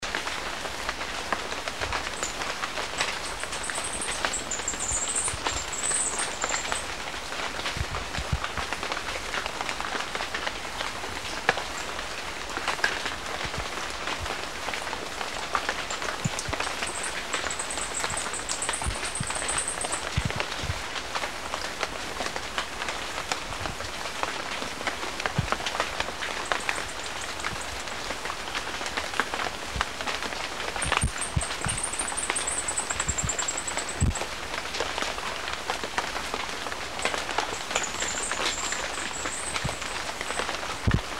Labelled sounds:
Pearled Treerunner (Margarornis squamiger)
- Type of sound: call
- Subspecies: perlatus
- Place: Entre La Romelia y El Planchon (PNN Munchique), Charguayaco, Vereda La Romelia, Mpio El Tambo, Cauca, Colombia
- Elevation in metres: 2300
- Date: 2000-09-27 16:47